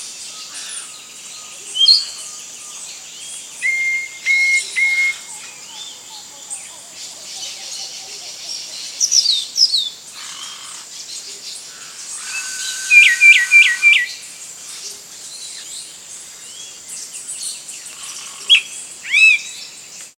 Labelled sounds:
Lawrence's Thrush (Turdus lawrencii)
- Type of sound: song